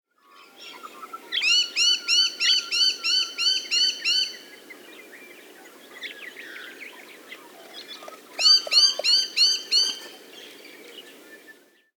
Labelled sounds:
Yellow-throated Miner (Manorina flavigula)
- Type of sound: call
- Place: Paroo Darling National Park, New South Wales, Australia
- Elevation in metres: 120
- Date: 2021-10-02 07:00